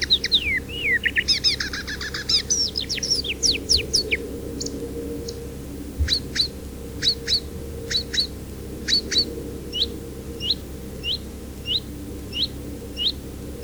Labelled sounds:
Marsh Warbler (Acrocephalus palustris)